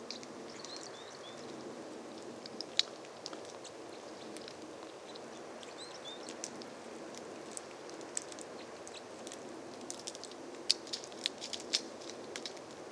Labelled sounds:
Red Crossbill (Loxia curvirostra)